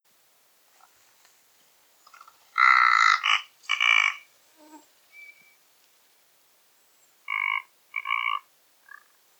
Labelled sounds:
Rock Ptarmigan (Lagopus muta)
- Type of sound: call, song
- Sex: male
- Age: adult
- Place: Gällivare Municipality, Norrbotten County, Sweden
- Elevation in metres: 700
- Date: 2023-07-07 14:00